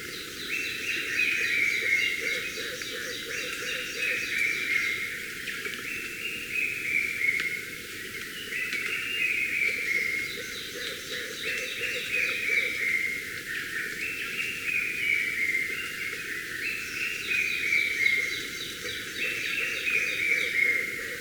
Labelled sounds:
Barred Long-tailed Cuckoo (Cercococcyx montanus)
- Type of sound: song